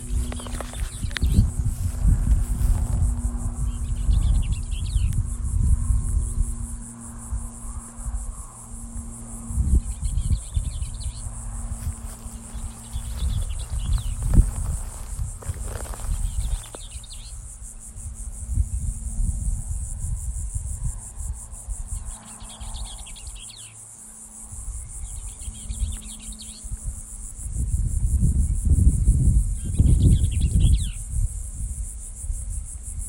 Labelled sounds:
Bell's Vireo (Vireo bellii)
- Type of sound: call, song
- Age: adult
- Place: Truby Cemetery, Hawley, Jones County, Texas, United States
- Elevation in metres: 550
- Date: 2019-07-21 18:30
- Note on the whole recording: Amplified. Scrub brush on a hill overlooking the Clear Fork of the Brazos River